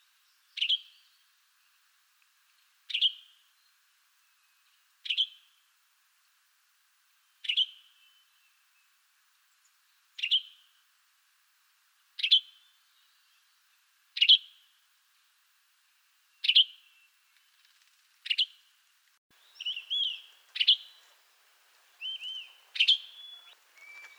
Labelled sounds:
Western Tanager (Piranga ludoviciana)
- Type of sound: vesper calling